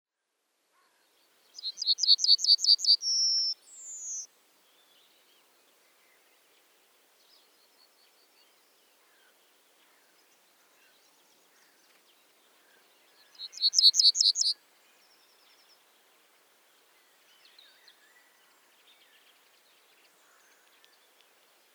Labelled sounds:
Yellowhammer (Emberiza citrinella)
- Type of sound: song
- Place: Dvietes paliene, Ilūkstes novads, Latvia
- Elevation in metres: 90
- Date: 2010-04-04 08:30